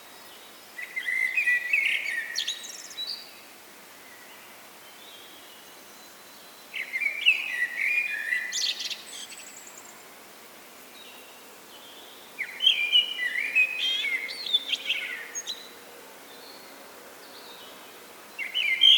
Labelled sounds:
Common Blackbird (Turdus merula)
- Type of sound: song